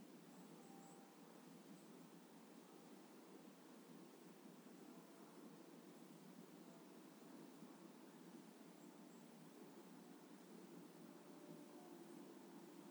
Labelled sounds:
Goldcrest (Regulus regulus)
- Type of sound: call